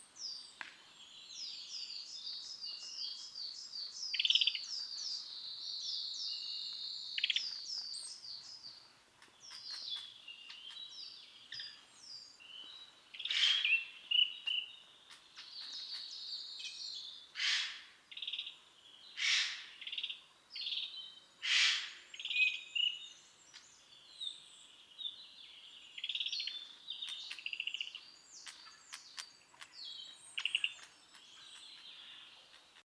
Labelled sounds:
Narcissus Flycatcher (Ficedula narcissina)